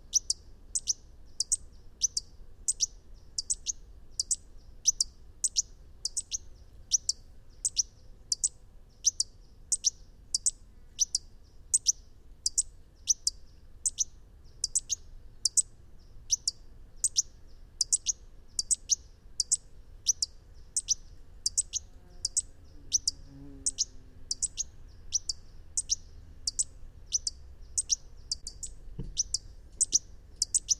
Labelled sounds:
Mexican Violetear (Colibri thalassinus)
- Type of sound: song